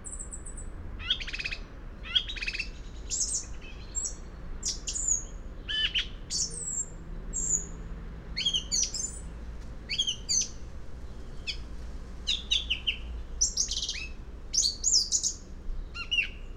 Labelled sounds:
Song Thrush (Turdus philomelos)
- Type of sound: song